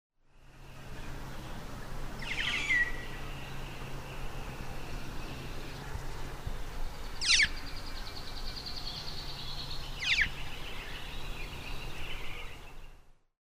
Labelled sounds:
Black-faced Cuckooshrike (Coracina novaehollandiae)
- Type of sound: call
- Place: Bendigo area, Victoria, Australia
- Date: 2023-10-29 08:00